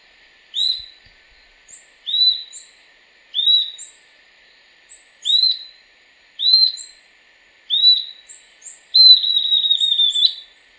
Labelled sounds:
Yellow-bellied Tyrannulet (Ornithion semiflavum)
- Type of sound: call, song
- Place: Luna Lodge, Costa Rica
- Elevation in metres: 220
- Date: 2016-08-21 08:00
- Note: Recording is filtered. 10 meters up at edge of rainforest, in vegetation